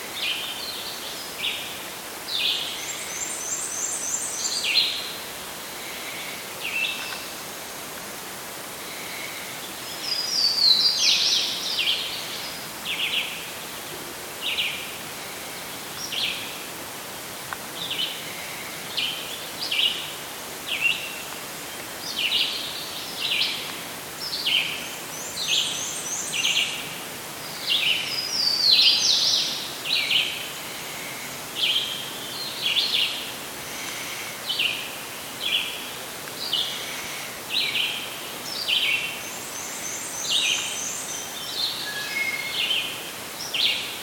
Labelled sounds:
Black-and-white Warbler (Mniotilta varia)
- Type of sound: song
- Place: Stanton, Powell County, Kentucky, United States
- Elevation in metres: 320
- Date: 2023-05-10 07:03